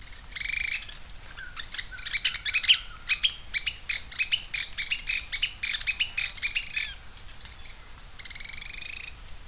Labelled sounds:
Yellow Tyrannulet (Capsiempis flaveola)
- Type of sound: duet
- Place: Junglaven area, Amazonas, Venezuela
- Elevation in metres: 100
- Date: 1993-11-01
- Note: ID certainty 100%. (Archiv. tape 5 side B track 60 seq. B)